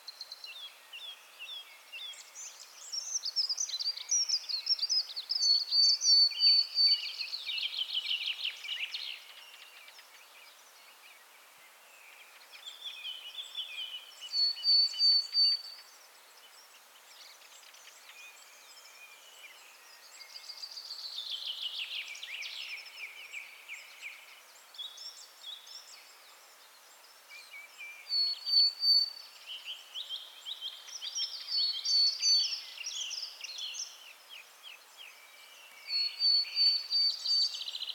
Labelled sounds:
Willow Tit (Poecile montanus)
- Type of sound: song